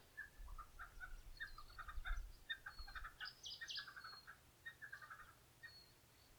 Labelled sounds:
Philby's Partridge (Alectoris philbyi)
- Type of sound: call
- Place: Tanomah, Aseer Province, Saudi Arabia
- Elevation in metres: 2200
- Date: 2020-07-29 07:00